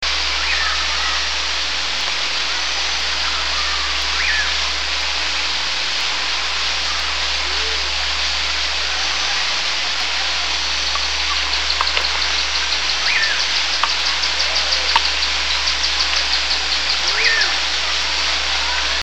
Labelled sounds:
Pauraque (Nyctidromus albicollis)
- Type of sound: song
- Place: Parque Dois Irmãos, Recife, Pernambuco, Brazil
- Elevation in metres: 0
- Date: 2004-07-11 17:30
- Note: In proximity of owls hatchery